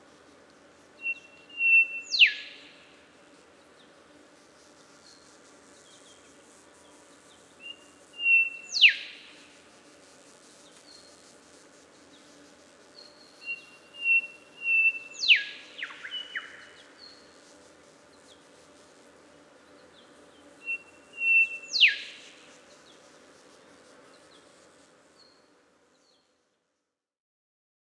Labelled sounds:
Australian Golden Whistler (Pachycephala pectoralis)
- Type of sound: song